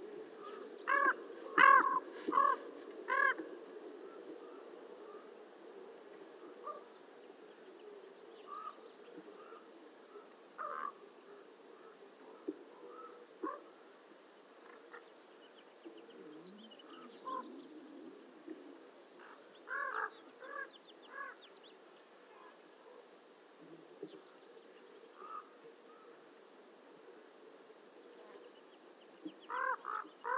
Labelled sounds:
Chihuahuan Raven (Corvus cryptoleucus)
- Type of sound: call